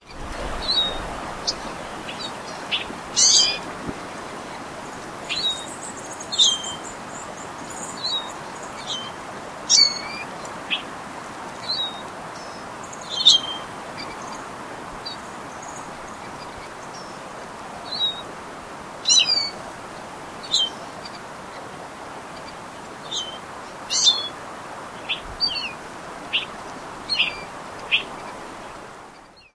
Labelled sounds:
Lesser Goldfinch (Spinus psaltria)
- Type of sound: call
- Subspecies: hesperophilus
- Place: United States Beaver Dam Wash, Washington County, Utah, United States
- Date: 2011-03-19 18:08